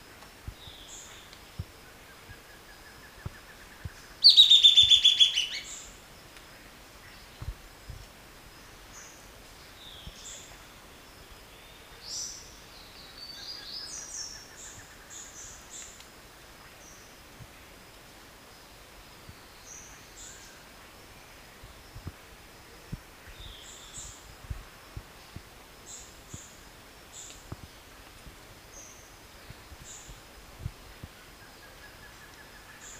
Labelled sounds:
Scaled Woodcreeper (Lepidocolaptes squamatus)
- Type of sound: call